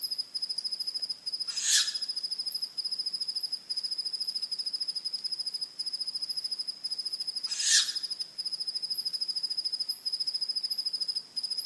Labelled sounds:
Omani Owl (Strix butleri)
- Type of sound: call